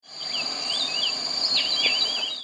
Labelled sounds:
Puff-backed Bulbul (Euptilotus eutilotus)
- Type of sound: song
- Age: adult
- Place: Johor, Panti Forest Reserve, Bunker Trail, cKm5, Malaysia
- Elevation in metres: 50
- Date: 2019-01-21 11:58